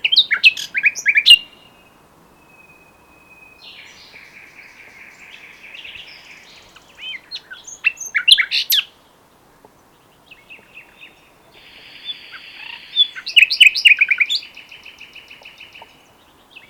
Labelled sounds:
Common Nightingale (Luscinia megarhynchos)
- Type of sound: song